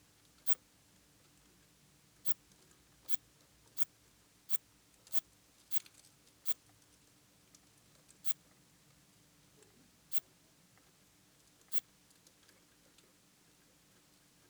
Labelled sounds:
Mediterranean Katydid (Phaneroptera nana)
- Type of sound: calling song, rivalry song
- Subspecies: laticerca
- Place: Arrondissement de Prades (near Latour-de-Carol), Pyrénées-Orientales, Occitanie, France
- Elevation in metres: 1500
- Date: 2023-07-19 20:30